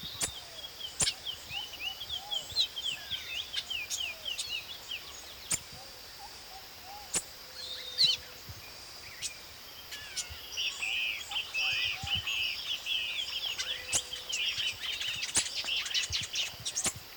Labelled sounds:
Scarlet-rumped Tanager (Ramphocelus passerinii)